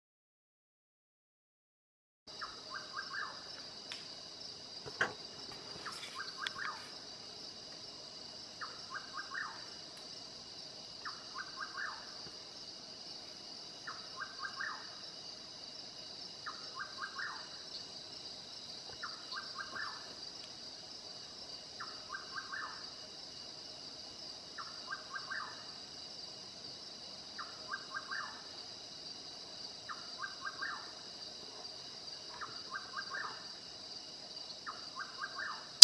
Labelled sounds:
Rufous Nightjar (Antrostomus rufus)
- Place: Capitán Solari, Sargento Cabral Department, Chaco Province, Argentina
- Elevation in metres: 80
- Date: 2022-11-06 00:00